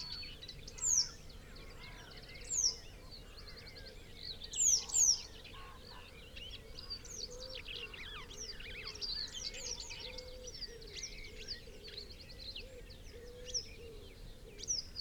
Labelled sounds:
Western Yellow Wagtail (Motacilla flava)